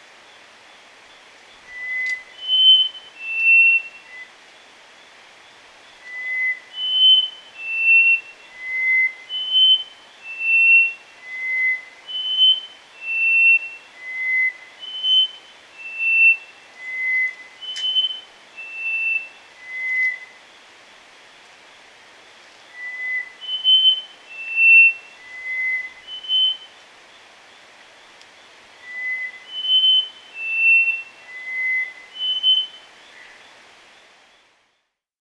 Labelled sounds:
Chestnut-breasted Wren (Cyphorhinus thoracicus)
- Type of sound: song